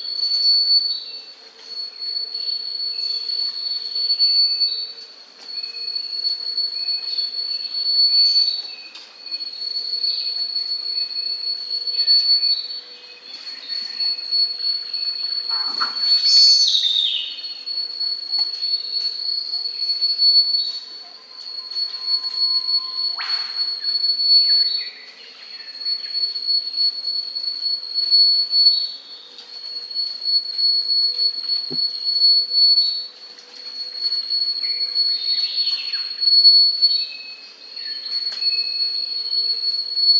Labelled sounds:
Fernwren (Oreoscopus gutturalis)
- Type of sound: song